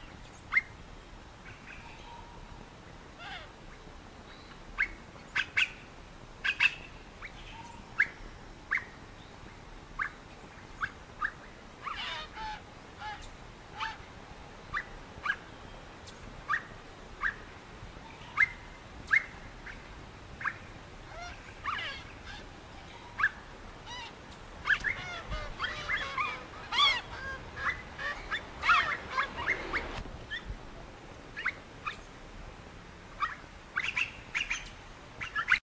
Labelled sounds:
Russet-backed Oropendola (Psarocolius angustifrons)
- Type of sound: call